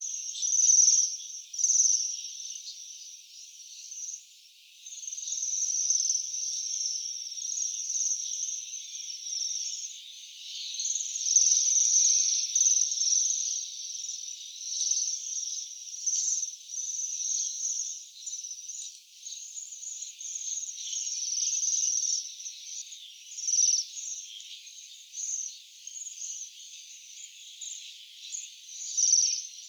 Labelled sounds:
Bohemian Waxwing (Bombycilla garrulus)
- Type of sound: call
- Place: De Bilt, De Bilt, Utrecht, Netherlands
- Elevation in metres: 0
- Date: 2017-02-11 13:07